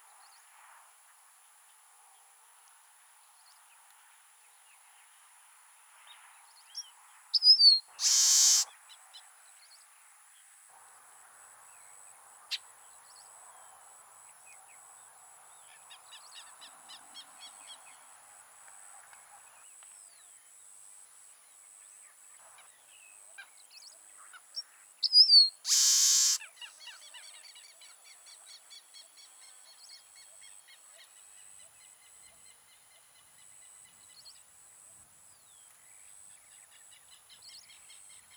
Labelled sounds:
Red-breasted Blackbird (Leistes militaris)
- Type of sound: song